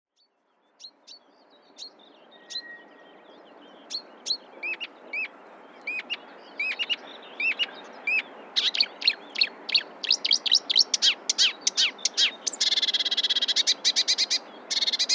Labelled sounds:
Marsh Warbler (Acrocephalus palustris)
- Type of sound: song
- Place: Mannheim, Karlsruhe, Baden-Württemberg, Germany
- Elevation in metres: 90
- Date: 2015-06-14 06:10
- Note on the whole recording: Marsh warbler singing in a field of flowering Rapeseed, keeping well up in vegetation, staying well visible for about 90% of the time. Cloudless morning, mild (about 20°C) with no wind. Recording equipment: Sennheiser ME 67, Sound devices 702